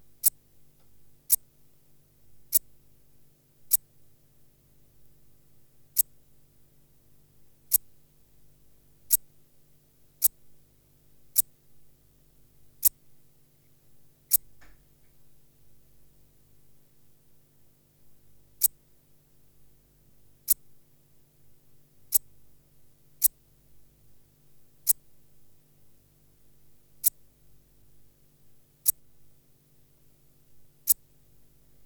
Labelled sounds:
Epirus Marbled Bush-cricket (Eupholidoptera epirotica)
- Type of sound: calling song